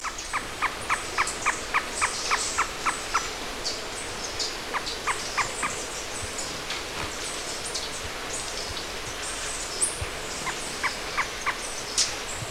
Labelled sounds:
Blackish Tapaculo (Scytalopus latrans)
- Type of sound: song
- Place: San Isidro lodge, Napo, Ecuador
- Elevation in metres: 1800
- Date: 2006-02-12 16:00